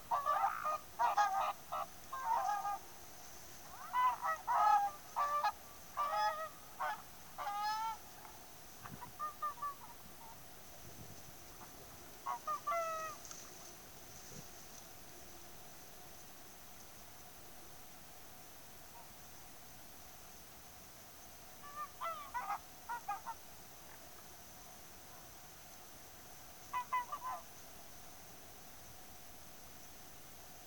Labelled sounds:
Whooper Swan (Cygnus cygnus)
- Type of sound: flight call